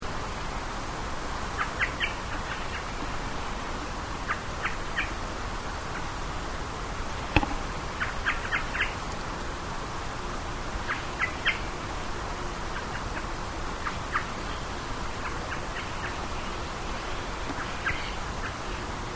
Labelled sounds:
Great Thrush (Turdus fuscater)
- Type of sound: call
- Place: La Libertad, Cañar, Ecuador
- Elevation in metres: 3000
- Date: 2002-08-14 6:10